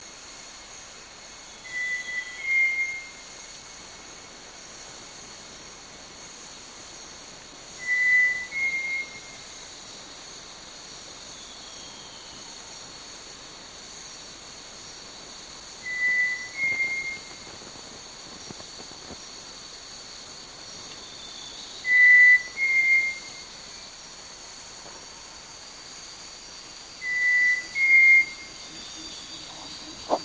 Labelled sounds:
Bornean Wren-Babbler (Ptilocichla leucogrammica)
- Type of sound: song
- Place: Sabah; Danum Valley Conservation Area, Malaysia
- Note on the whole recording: Previously published on AVoCet as AV5565. Certainty: 100%. ID determined by: not specifically indicated; recordist normally sees birds recorded and indicates if any question. GPS: rough estimate from Google Earth. Habitat: primary forest. Recorded December 1989